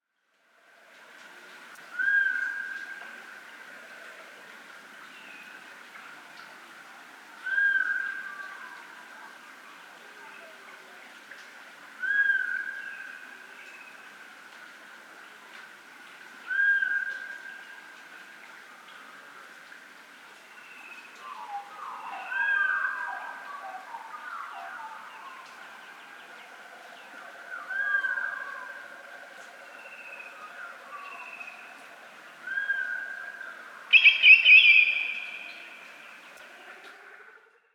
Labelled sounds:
Grey Currawong (Strepera versicolor)
- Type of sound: call
- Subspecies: plumbea
- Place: Old Mill Dam, Dryandra Woodland, Western Australia, Australia
- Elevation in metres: 320
- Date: 2017-07-25 06:30
- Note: Plaintive whistles, with a typical call at end of cut